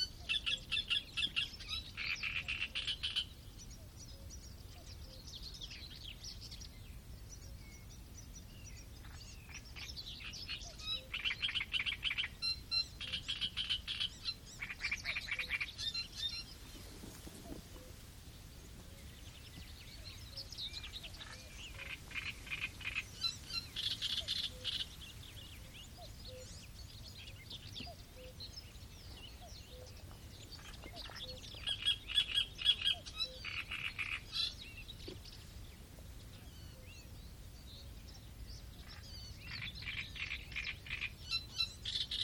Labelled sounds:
Great Reed Warbler (Acrocephalus arundinaceus)
- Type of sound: song